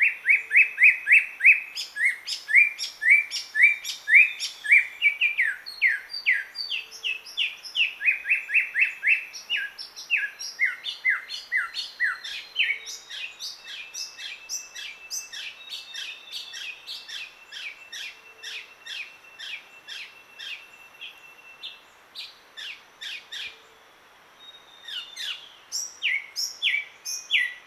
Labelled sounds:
Olive Tanager (Chlorothraupis frenata)